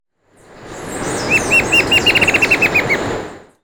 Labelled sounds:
Rufous-margined Antwren (Herpsilochmus rufimarginatus)
- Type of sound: song
- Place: Guarau, Peruibe, Sao Paulo, Brazil
- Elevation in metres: 30
- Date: 2021-03-05 14:34
- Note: Unfiltered natural song